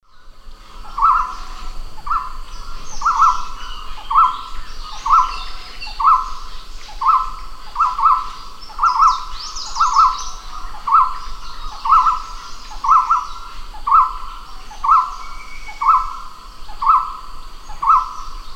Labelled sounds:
Golden-throated Barbet (Psilopogon franklinii)
- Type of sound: song
- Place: Umphang Trail, Chong Yen, Mae Wong NP, Thailand
- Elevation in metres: 1250
- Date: 2014-03-19 09:00